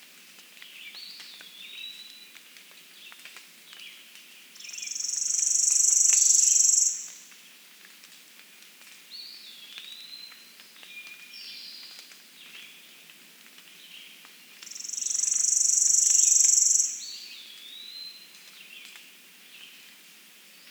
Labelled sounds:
Worm-eating Warbler (Helmitheros vermivorum)
- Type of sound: song